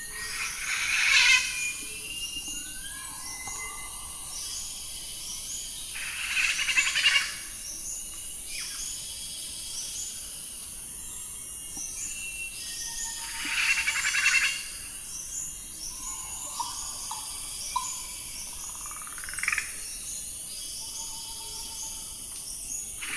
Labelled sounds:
Malayan Black Magpie (Platysmurus leucopterus)